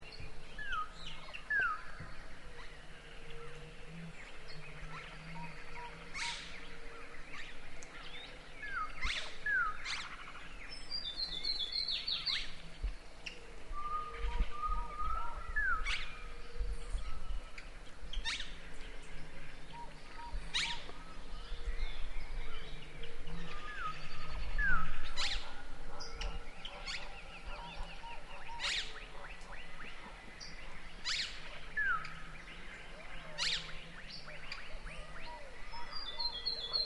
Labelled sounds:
Solitary Cacique (Cacicus solitarius)
- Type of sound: song
- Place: Pantanal Wildlife Center, MT, Brazil
- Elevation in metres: 110
- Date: 2011-09-04 05:46
- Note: Song from a somewhat distant bird. Habitat is tropical deciduous woodland